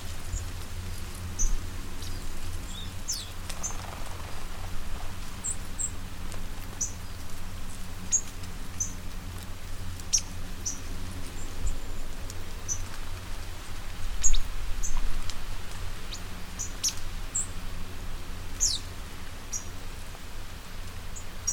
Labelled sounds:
White-crowned Sparrow (Zonotrichia leucophrys)
- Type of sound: call